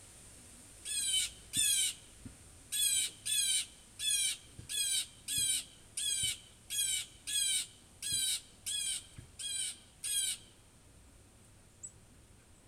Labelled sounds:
Blue Jay (Cyanocitta cristata)
- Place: Les Laurentides Regional County Municipality (near Val-David), Laurentides, Quebec, Canada
- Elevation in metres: 400
- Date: 2022-10-07 15:30
- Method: in the hand